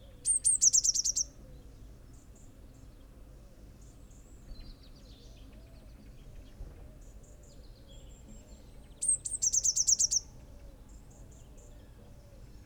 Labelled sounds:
Eurasian Blue Tit (Cyanistes caeruleus)